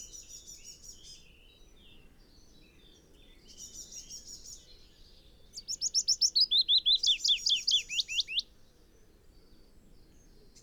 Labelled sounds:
Willow Warbler (Phylloscopus trochilus)
- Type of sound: song